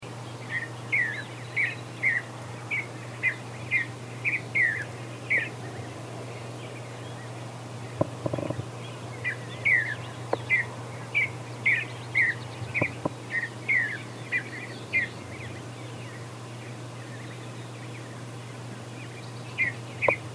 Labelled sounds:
Mountain Bluebird (Sialia currucoides)
- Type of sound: song
- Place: Handy Drive, south of Carbondale, Pitkin County, Colorado, United States
- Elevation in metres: 2100
- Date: 2014-05-21 05:00
- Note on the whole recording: Pre-dawn songs from unseen birds in sagebrush woodland residential area